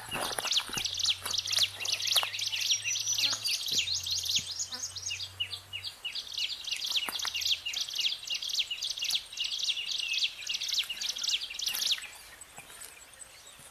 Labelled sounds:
Jungle Prinia (Prinia sylvatica)
- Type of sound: call
- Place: Chinnar; Idukki, Kerala, India
- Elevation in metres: 500
- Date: 2015-10-22 15:30